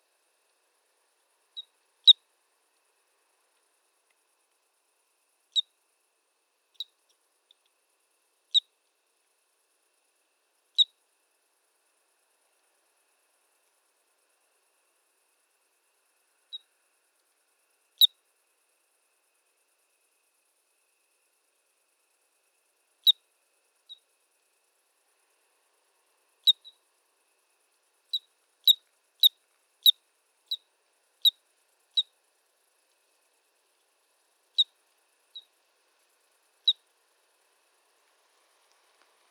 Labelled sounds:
Eugryllodes pipiens
- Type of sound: calling song
- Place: Arrondissement de Carpentras (near Beaumont-du-Ventoux), Vaucluse, Provence-Alpes-Côte d'Azur, France
- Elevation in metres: 1100
- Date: 2022-07-28 22:00